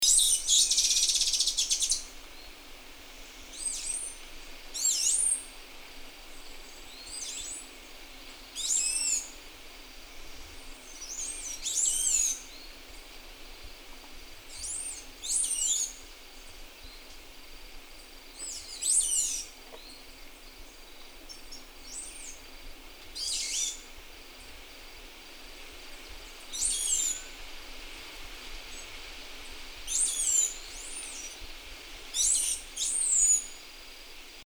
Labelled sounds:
Olive-backed Tanager (Mitrospingus oleagineus)
- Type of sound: song
- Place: Upper escalera, Bolivar, Venezuela
- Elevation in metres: 1300
- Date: 2017-01-30 16:30